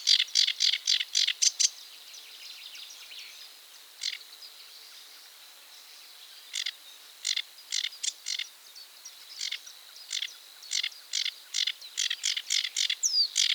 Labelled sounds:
Sedge Warbler (Acrocephalus schoenobaenus)